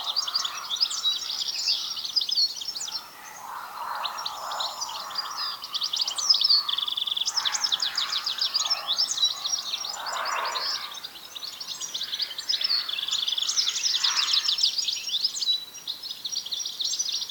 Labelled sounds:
European Goldfinch (Carduelis carduelis)
- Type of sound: song